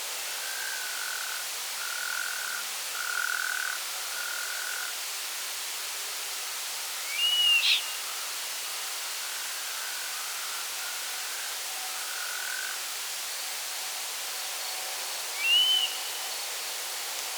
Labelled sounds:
Eurasian Stone-curlew (Burhinus oedicnemus)